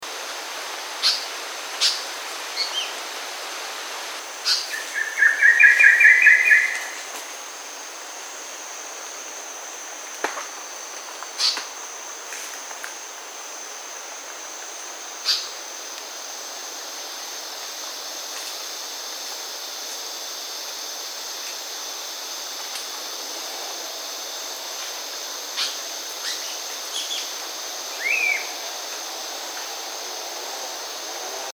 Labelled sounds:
Golden Monarch (Carterornis chrysomela)
- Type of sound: call
- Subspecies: kordensis
- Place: Biak, Papua Barat (West Papua), Indonesia
- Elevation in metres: 120
- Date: 2013-07-15 13:40